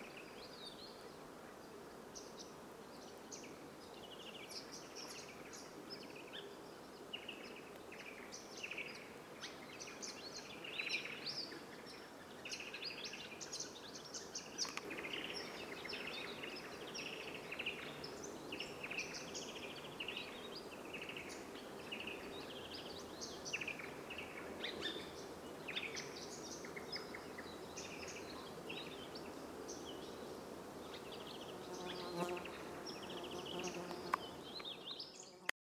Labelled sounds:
Fuscous Honeyeater (Ptilotula fusca)
- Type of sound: call